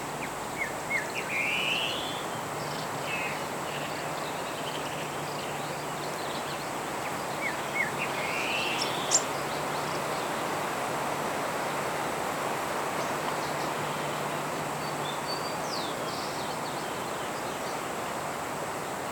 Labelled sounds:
Blue-grey Saltator (Saltator coerulescens)